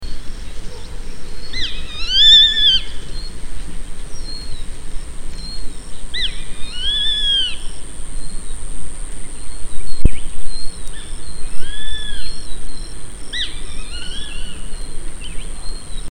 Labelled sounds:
Grey-faced Buzzard (Butastur indicus)
- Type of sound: call
- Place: Doi Pha Hom Pok National Park (Doi Lang East), Thailand
- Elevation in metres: 1800
- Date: 2019-12-08 09:00